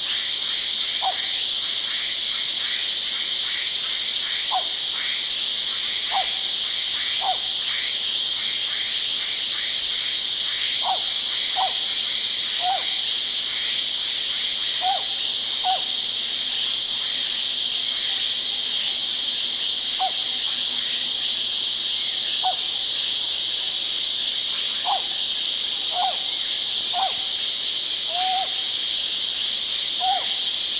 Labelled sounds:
Luzon Hawk-Owl (Ninox philippensis)
- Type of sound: song